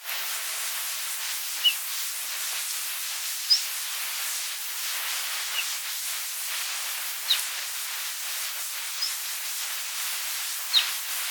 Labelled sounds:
Ortolan Bunting (Emberiza hortulana)
- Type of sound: call
- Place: Aumelas, Hérault, Occitanie, France
- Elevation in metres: 200
- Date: 2017-04-22 15:00